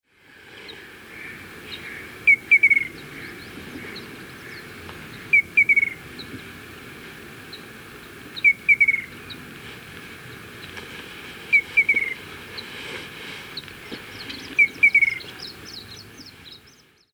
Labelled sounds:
Equatorial Antpitta (Grallaria saturata)
- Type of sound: song
- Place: Pichincha: Yanacocha, Volcán Pichincha, Ecuador
- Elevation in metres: 3500
- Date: 1995-08-17 08:00